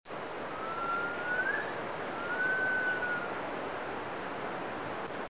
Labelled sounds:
Barred Puffbird (Nystalus radiatus)
- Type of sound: song
- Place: Pichincha: Río Guaycuyacu, Ecuador
- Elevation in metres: 600
- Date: 1995-12-24